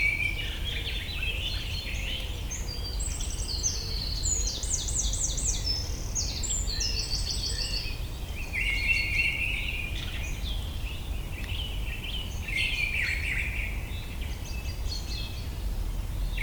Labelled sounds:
Mistle Thrush (Turdus viscivorus)
- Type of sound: song